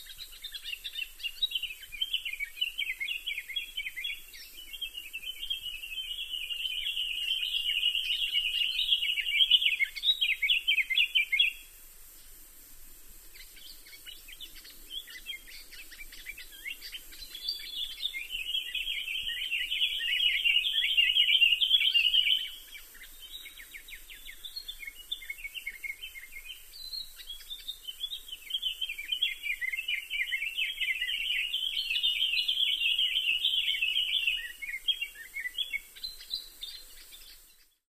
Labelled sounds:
Grey Longbill (Macrosphenus concolor)
- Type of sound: song